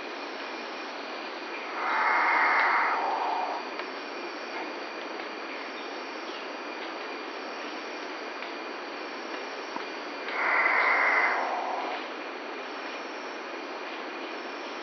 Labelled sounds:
Capuchinbird (Perissocephalus tricolor)
- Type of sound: call